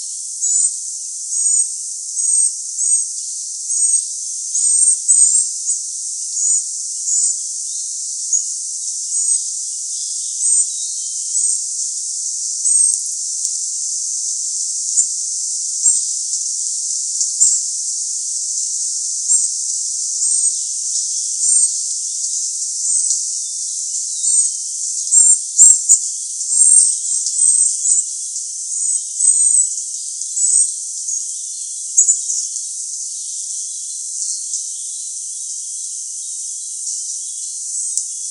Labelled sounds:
Red-faced Crimsonwing (Cryptospiza reichenovii)